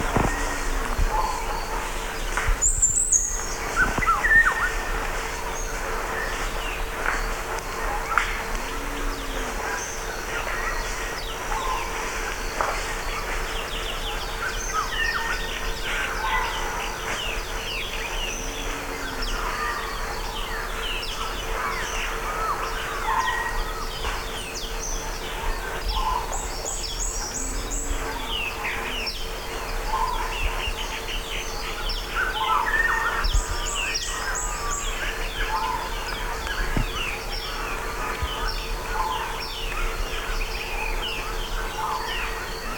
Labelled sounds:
Black-fronted Flowerpecker (Dicaeum igniferum)
- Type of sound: song
- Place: Komodo Island National Park, Loh Liang, Indonesia
- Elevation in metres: 20
- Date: 1997-08-07